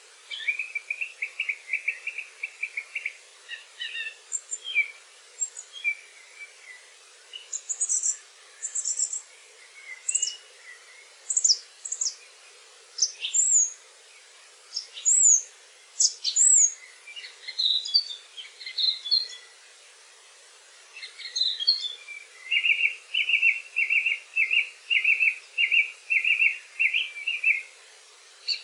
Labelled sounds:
Song Thrush (Turdus philomelos)
- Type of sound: song